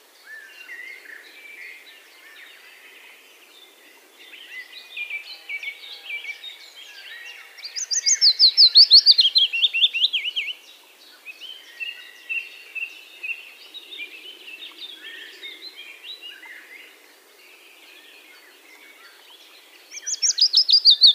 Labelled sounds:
Willow Warbler (Phylloscopus trochilus)
- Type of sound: song